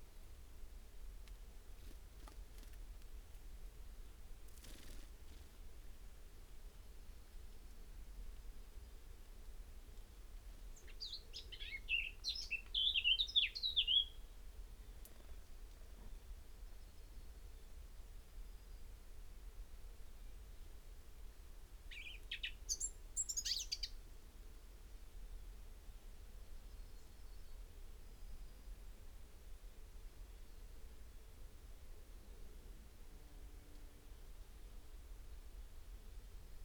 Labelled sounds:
Eurasian Blackcap (Sylvia atricapilla)
- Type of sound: song